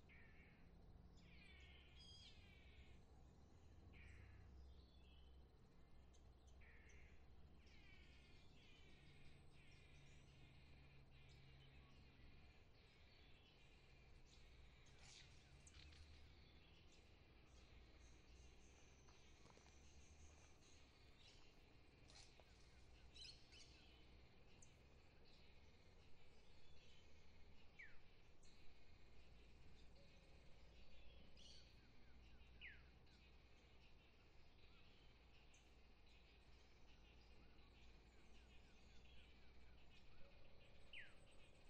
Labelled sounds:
Yungas Manakin (Chiroxiphia boliviana)
- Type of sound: call
- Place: Miguelito Pipeline Rd., Cochabamba dept., Bolivia
- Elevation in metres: 1700
- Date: 2016-09-12 07:30
- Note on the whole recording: Calls from birds at an unseen lek in the same area as recording XC352269 was made